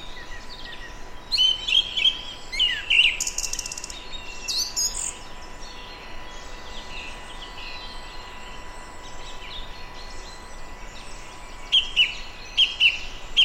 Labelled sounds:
Song Thrush (Turdus philomelos)
- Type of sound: song